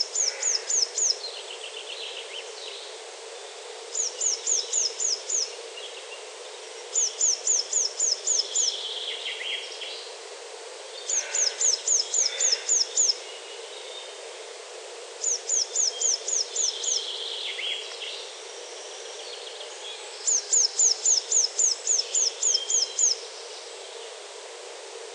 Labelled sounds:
Eurasian Blue Tit (Cyanistes caeruleus)
- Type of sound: song